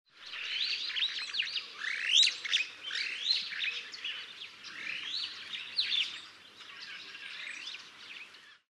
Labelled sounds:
Superb Starling (Lamprotornis superbus)